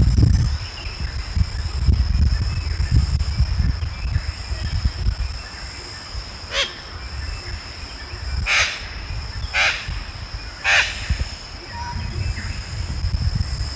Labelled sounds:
Maroon Shining Parrot (Prosopeia tabuensis)
- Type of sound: call